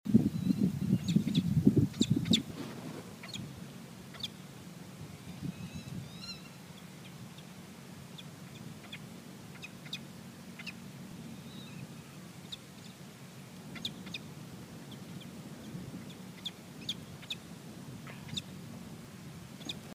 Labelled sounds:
Peregrine Falcon (Falco peregrinus)
- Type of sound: call
- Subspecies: calidus
- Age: adult, juvenile
- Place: West Island, Ashmore Reef, Australia
- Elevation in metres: 0
- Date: 2017-11-08 16:25
- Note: Poor quality recording. A juvenile being mobbed by an adult. Both appeared to be the migratory subspecies calidus. Majority of calls made by the adult, with the begging-type call being the juvenile. Calls amplified 15 dB